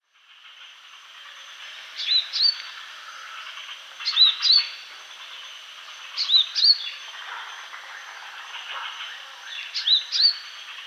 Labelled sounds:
Brown-throated Sunbird (Anthreptes malacensis)
- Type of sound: call
- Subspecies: bornensis
- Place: Broadbill Tower, Rainforest Discovery Centre, Sandakan, Sabah, Borneo, Malaysia
- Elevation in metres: 50
- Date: 2017-12-24 16:11